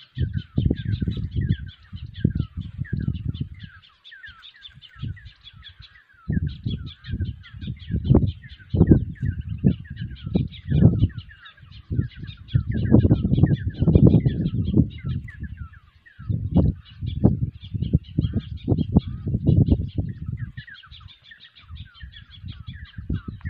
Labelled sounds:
Scarlet-chested Sunbird (Chalcomitra senegalensis)
- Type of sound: call